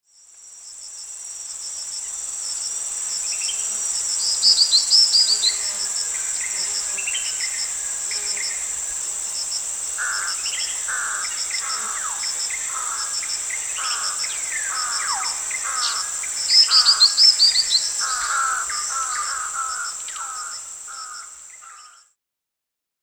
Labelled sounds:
Black-winged Flycatcher-shrike (Hemipus hirundinaceus)
- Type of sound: call
- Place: Danum Valley, Sabah, Borneo, Malaysia
- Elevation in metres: 240